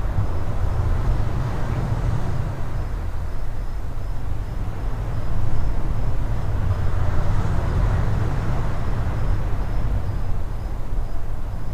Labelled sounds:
White-rumped Swift (Apus caffer)